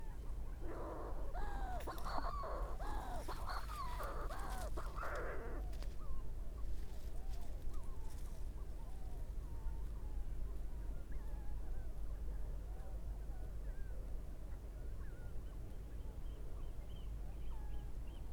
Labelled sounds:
Manx Shearwater (Puffinus puffinus)
- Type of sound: call
- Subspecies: puffinus
- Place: Skokholm Island, Pembrokeshire, Wales, United Kingdom
- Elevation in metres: 30
- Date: 2016-05-22 00:21